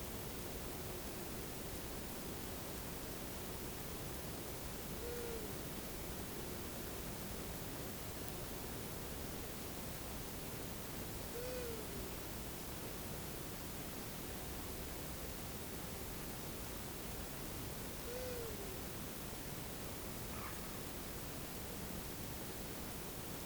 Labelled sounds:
Long-eared Owl (Asio otus)